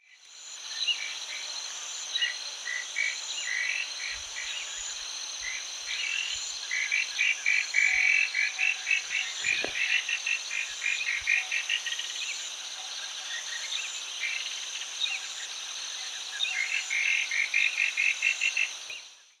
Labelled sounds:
Flavescent Bulbul (Pycnonotus flavescens)
- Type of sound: call
- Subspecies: vividus
- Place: Muang Nan Highlands - Forest NW, Luang Prabang, Laos
- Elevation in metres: 1400
- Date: 2022-04-30 17:45